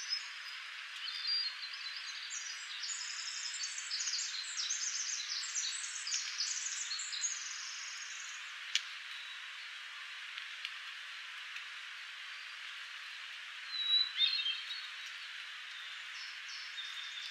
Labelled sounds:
Hermit Thrush (Catharus guttatus)
- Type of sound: song